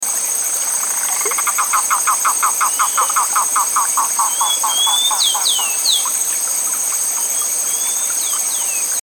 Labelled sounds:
Dark-billed Cuckoo (Coccyzus melacoryphus)
- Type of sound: call
- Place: tuneiras do oeste, paraná, Brazil
- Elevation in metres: 640
- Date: 2012-11-01 7:20